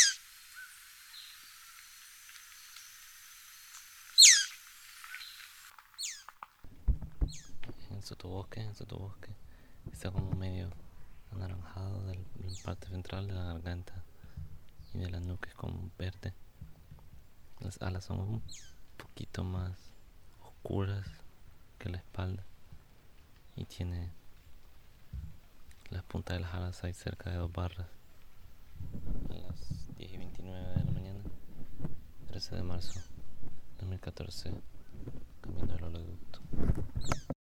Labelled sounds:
Ochre-bellied Flycatcher (Mionectes oleagineus)
- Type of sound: call
- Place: Pipeline Road, Panama
- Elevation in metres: 70
- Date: 2014-03-13 08:00